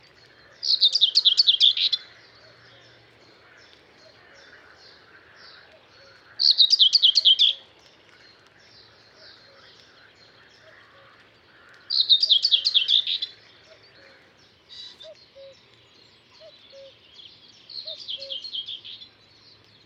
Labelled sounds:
Common Whitethroat (Curruca communis)
- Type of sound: song
- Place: Arrondissement d’Ath (near Bernissart), Hainaut, Wallonia, Belgium
- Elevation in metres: 20
- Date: 2023-05-14 09:00